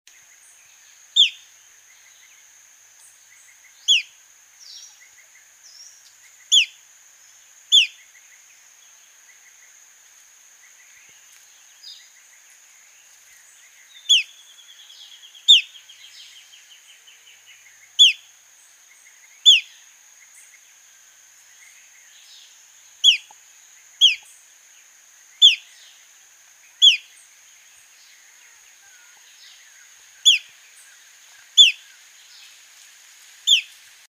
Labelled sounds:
Pale-tipped Inezia (Inezia caudata)
- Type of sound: call
- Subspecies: intermedia
- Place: Cerro Chichiriviche, Morrocoy NP, Venezuela
- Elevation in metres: 220
- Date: 2009-02-24